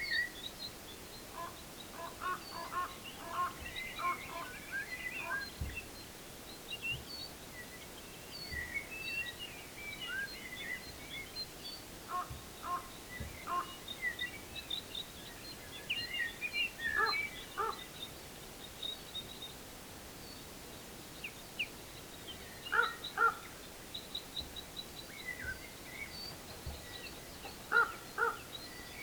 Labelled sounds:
Northern Raven (Corvus corax)